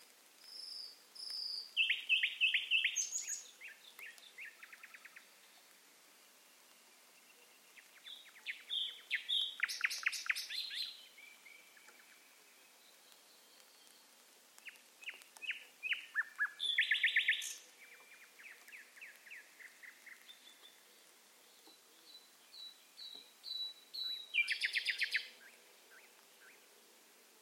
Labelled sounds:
Common Nightingale (Luscinia megarhynchos)
- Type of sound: song